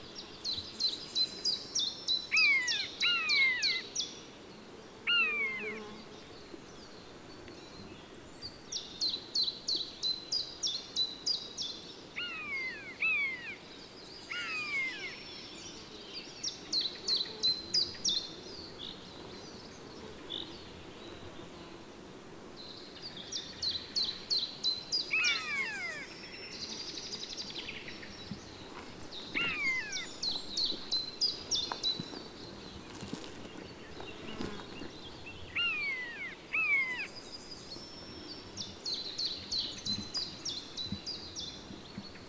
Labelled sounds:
Common Buzzard (Buteo buteo)